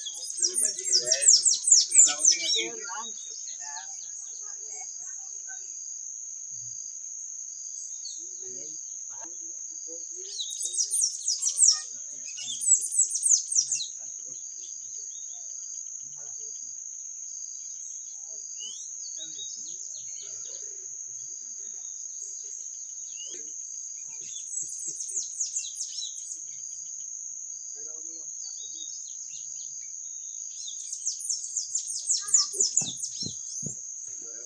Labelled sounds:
Palm Tanager (Thraupis palmarum)